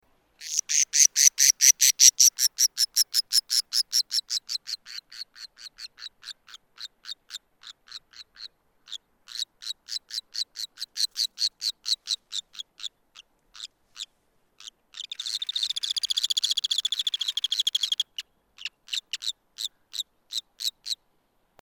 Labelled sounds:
White-bellied Cinclodes (Cinclodes palliatus)
- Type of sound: duet, song
- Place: Milloc Bog, Junin, Peru
- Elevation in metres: 4750
- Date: 2011-03-16 08:20
- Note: from a pair of birds displaying on a small rock, during which both birds would lift their wings into a fan shape and and then face each other with their heads slightly back, while slowly raising and lowering their wings. Most of the calls are from one of the pair; the other mostly vocalized later in the cut (starting around 15s), though it was doing the wing lift display throughout